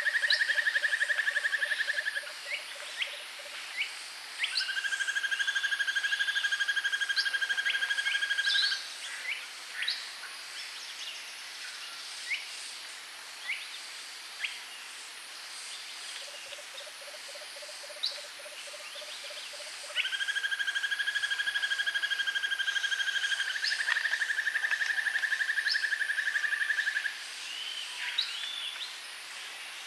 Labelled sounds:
White-necked Puffbird (Notharchus hyperrhynchus)